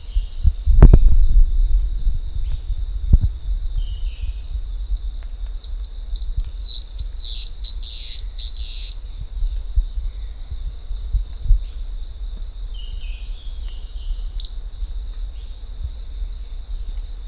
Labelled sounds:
Scaled Antbird (Drymophila squamata)